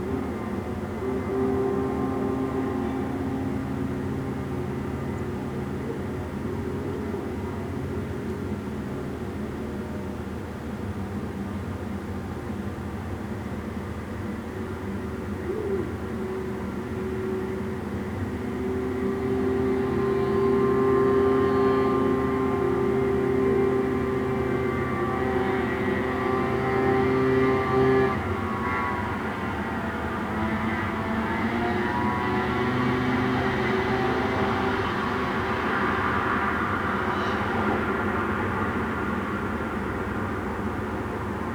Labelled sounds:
Eurasian Eagle-Owl (Bubo bubo)
- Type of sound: song